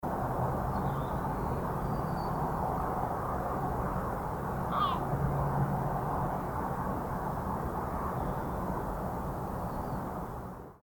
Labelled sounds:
Eurasian Bittern (Botaurus stellaris)
- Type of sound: nocturnal flight call
- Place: Pihlajamäki, Helsinki, Uusimaa, Finland
- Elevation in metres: 40
- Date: 2024-04-09 00:10